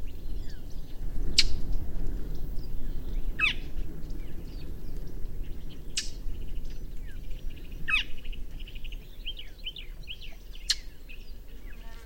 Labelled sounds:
Long-billed Thrasher (Toxostoma longirostre)
- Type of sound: call